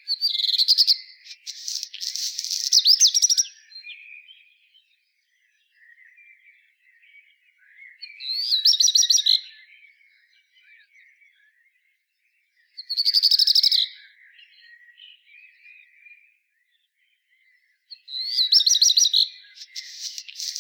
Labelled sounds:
Black Redstart (Phoenicurus ochruros)
- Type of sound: song